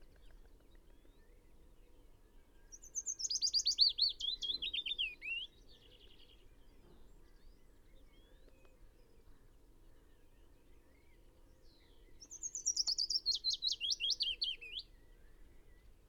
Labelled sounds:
Willow Warbler (Phylloscopus trochilus)
- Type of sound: song
- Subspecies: trochilus
- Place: Ryedale District, (near Weaverthorpe), North Yorkshire, England, United Kingdom
- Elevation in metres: 100
- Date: 2019-05-16 05:17